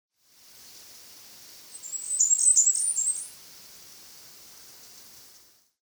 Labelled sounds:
Blackburnian Warbler (Setophaga fusca)
- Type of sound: song
- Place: Road 2182, Nicolet National Forest (north of Argonne), Wisconsin, United States
- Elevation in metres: 500
- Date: 2011-05-26 09:41